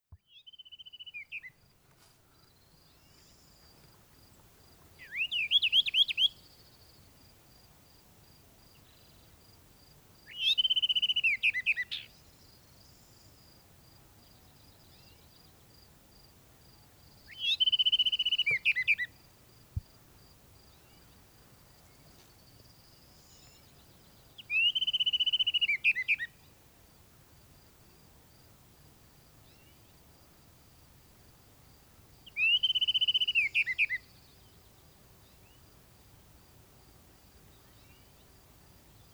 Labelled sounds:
Western Orphean Warbler (Curruca hortensis)
- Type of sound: song
- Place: Versante delle Malecoste, Provincia dell'Aquila, Abruzzo, Italy
- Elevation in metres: 1200
- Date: 2020-06-13 08:30